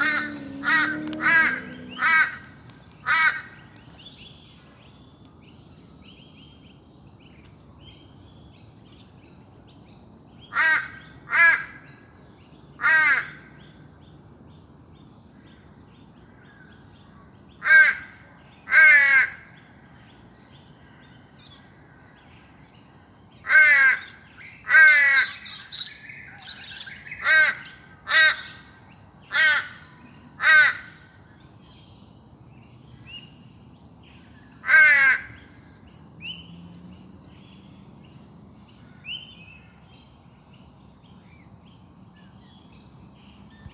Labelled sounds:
Torresian Crow (Corvus orru)
- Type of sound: call